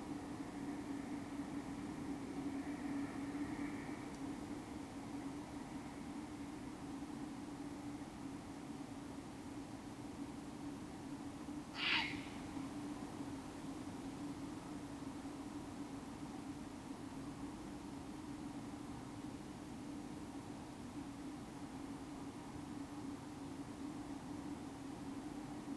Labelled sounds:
Grey Heron (Ardea cinerea)
- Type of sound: flight call